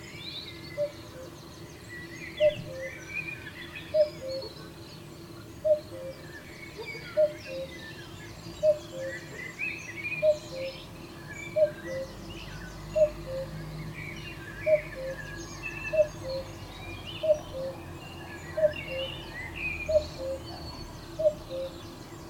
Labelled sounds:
Common Cuckoo (Cuculus canorus)
- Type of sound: song
- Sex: male
- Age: adult
- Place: Coudray, Mayenne, Pays de la Loire, France
- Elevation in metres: 70
- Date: 2021-06-11 07:00